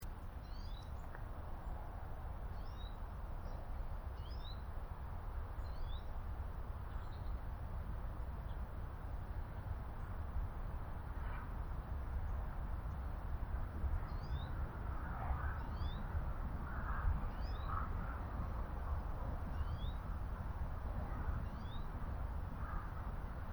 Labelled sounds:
Eurasian Siskin (Spinus spinus)
- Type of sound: call
- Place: Trent (near Località Produttiva I), Provincia di Trento, Trentino-Alto Adige, Italy
- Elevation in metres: 200
- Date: 2016-10-22 12:30